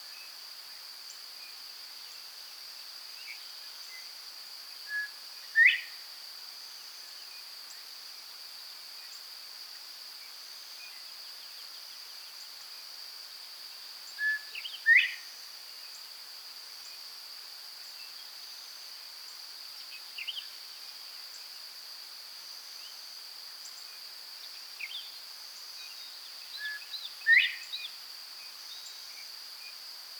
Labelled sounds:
Northern Bobwhite (Colinus virginianus)
- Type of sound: song
- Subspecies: floridanus
- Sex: male
- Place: Avon Park Air Force Range, Highlands County, Florida, United States
- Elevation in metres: 20
- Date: 2017-04-24 07:30
- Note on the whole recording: Natural vocalizations Recorded using Nokia Lumia 635 with Audio Recorder HiFi app; edited with Audacity: high-pass filter, noise reduction, and volume amplification. Open saw palmetto scrub habitat, partly cloudy skies, wind 5 km/h from west, 16°C